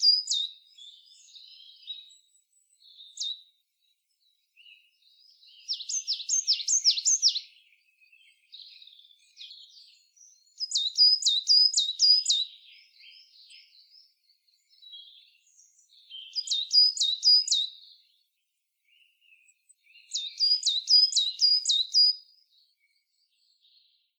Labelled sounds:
Coal Tit (Periparus ater)
- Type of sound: song